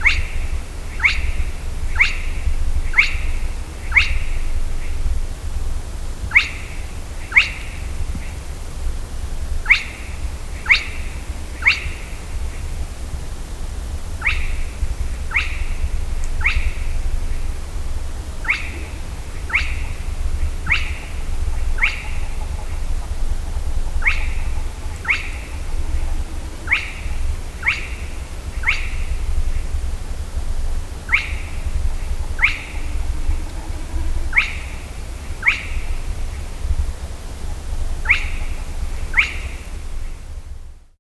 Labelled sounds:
Spotted Crake (Porzana porzana)
- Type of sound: song